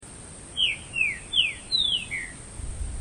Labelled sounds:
Green-winged Saltator (Saltator similis)
- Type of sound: song
- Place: Banhado do Maçarico, Rio Grande, Rio Grande do Sul, Brazil
- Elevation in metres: 15
- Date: 2011-10-16 12:00
- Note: In small forest patch bordering wetland